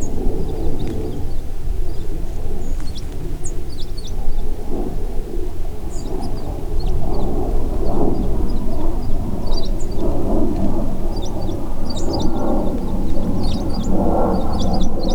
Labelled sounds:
American Tree Sparrow (Spizelloides arborea)
- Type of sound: call